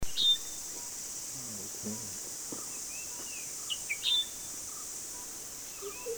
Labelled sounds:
Grey-headed Bulbul (Brachypodius priocephalus)
- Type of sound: call
- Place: Bhagwan Mahaveer Sanctuary And Mollem National Park (near Mollem), South Goa, Goa, India
- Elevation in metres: 140
- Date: 2014-05-09 18:00